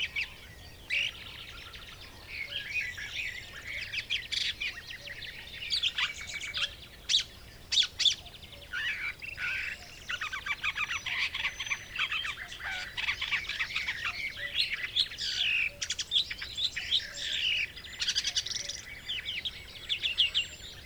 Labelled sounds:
Woodchat Shrike (Lanius senator)
- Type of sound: song
- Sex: male
- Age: adult
- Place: Tierra de Alba (near Olmillos de Castro), Zamora, Castile and León, Spain
- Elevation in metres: 750
- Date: 2023-04-21 07:20
- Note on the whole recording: From my point of view, mimicry of the following bird species: Passer domesticus (call), Corvus corone (call), Clamator glandarius (flight call), Chloris chloris (call and song), Curruca iberiae (call and song), Pica pica (call), Turdus merula (flight call and song), Curruca hortensis (song), Alectoris rufa (song), Melanocorypha calandra (song), Parus major (song), Jynx torquilla (song), Lullula arborea (call), Sturnus unicolor (song excert), Galerida cristata (call), Linaria cannabina (song), Merops apiaster (call), Sylvia atricapilla (song), and Troglodytes troglodytes (alarm call). There are more, probably